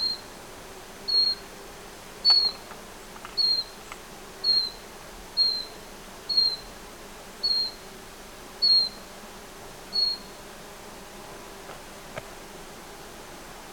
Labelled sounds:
Common Chiffchaff (Phylloscopus collybita)
- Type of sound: alarm call